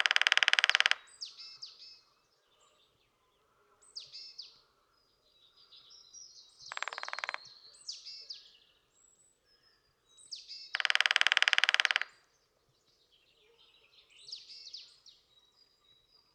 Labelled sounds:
Lesser Spotted Woodpecker (Dryobates minor)
- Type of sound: drumming